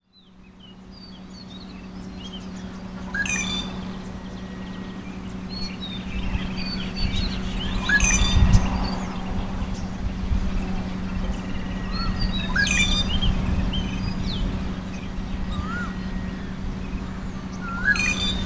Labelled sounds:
Rufous Treepie (Dendrocitta vagabunda)
- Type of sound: call
- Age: adult
- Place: Radiant School, Thanjavur, Tamil Nadu, India
- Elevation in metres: 50
- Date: 2020-06-13 07:30